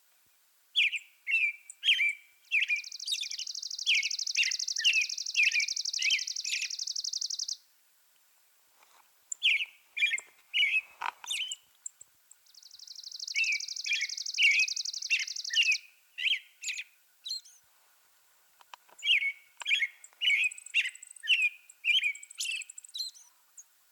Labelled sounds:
American Robin (Turdus migratorius)
- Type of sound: song